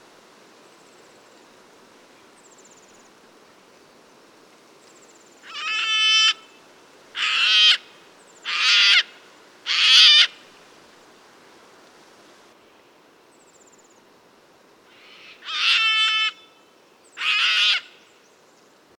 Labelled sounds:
Sulphur-crested Cockatoo (Cacatua galerita)
- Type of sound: call